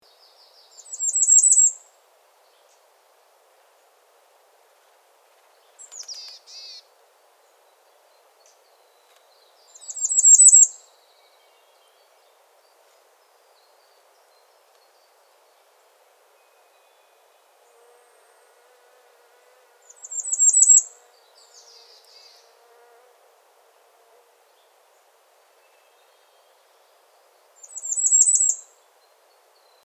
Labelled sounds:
Bay-breasted Warbler (Setophaga castanea)
- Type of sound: song
- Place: East Inlet Road, Coos Co., New Hampshire, United States
- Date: 2008-06-25 06:00